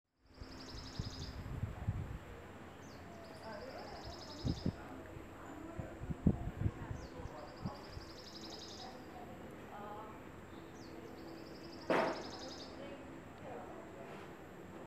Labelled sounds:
Grey-breasted Prinia (Prinia hodgsonii)
- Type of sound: call
- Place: Bardez (near Penha de França), North Goa, Goa, India
- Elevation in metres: 40
- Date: 2019-09-26 14:47